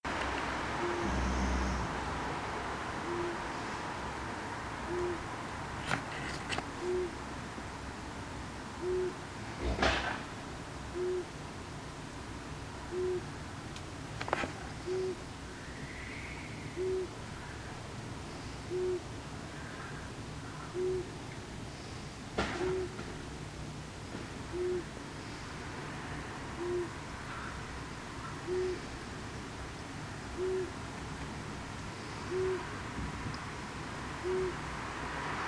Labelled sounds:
Long-eared Owl (Asio otus)
- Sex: male
- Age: adult
- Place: Osterholz (near Ritterhude), Niedersachsen, Germany
- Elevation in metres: 20
- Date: 2019-05-19 00:00